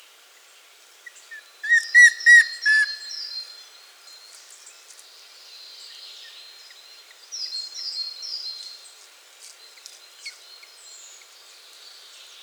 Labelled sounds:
Grey-headed Woodpecker (Picus canus)
- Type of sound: alarm call
- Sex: female
- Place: Włodawa (near Żłobek), włodawski, lubelskie, Poland
- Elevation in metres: 160
- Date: 2019-03-21 09:00